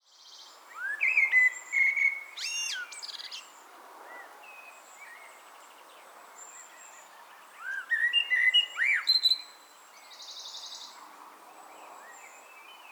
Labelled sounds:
Common Blackbird (Turdus merula)
- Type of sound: song
- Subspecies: merula
- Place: Saint-Vallier-de-Thiey, Alpes-Maritimes, Provence-Alpes-Côte d'Azur, France
- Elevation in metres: 650
- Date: 2016-05-26 19:00